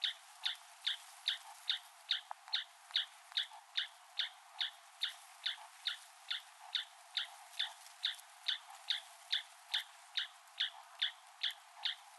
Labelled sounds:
Neblina Tapaculo (Scytalopus altirostris)
- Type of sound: song